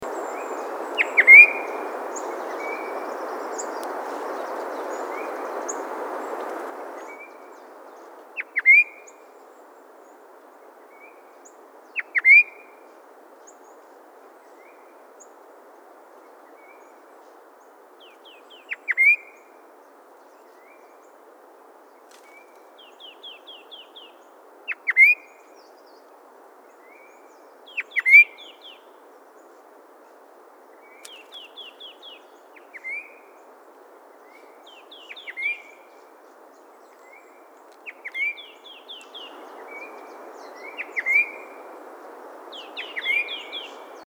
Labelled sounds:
Black-headed Shrike-babbler (Pteruthius rufiventer)
- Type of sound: song
- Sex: male
- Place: Mishmi, above Hunli (3), Arunachal Pradesh, India
- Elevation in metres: 2600
- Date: 2013-04-08 16:21
- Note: Response to playback - after the three birds on XC157815, XC157816 and XC157817 dispersed, one male remained and started to sing. Another can be heard in the background giving a very similar song phrase